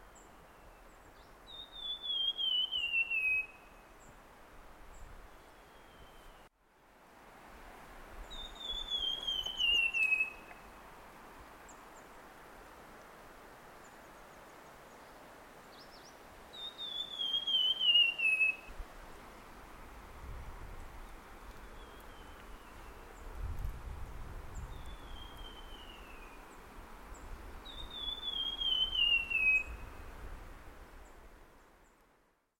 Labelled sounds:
Grey Sibia (Heterophasia gracilis)
- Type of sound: song